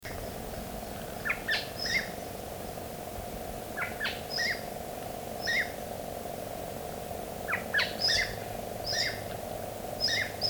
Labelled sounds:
Great Thrush (Turdus fuscater)
- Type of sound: call
- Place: Chingaza National Park, Colombia
- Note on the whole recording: Previously published on AVoCet as AV9202. Certainty: 100%. ID determined by: not specifically indicated; recordist normally sees birds recorded and indicates if any question. GPS: estimate from Google Earth. alarm Locality needs confirmation; deduced from previous cut